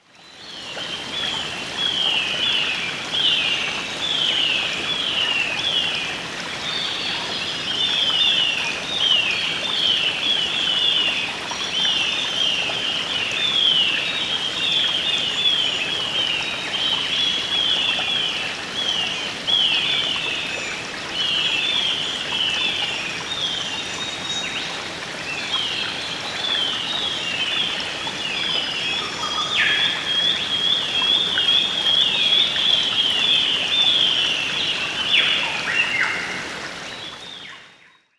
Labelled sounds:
Shining Bronze Cuckoo (Chrysococcyx lucidus)
- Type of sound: song
- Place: South Bruny, Tasmania, Australia
- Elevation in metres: 0
- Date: 2014-11-20 07:30